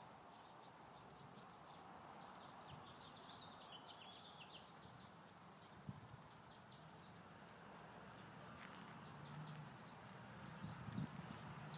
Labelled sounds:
Bewick's Wren (Thryomanes bewickii)
- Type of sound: song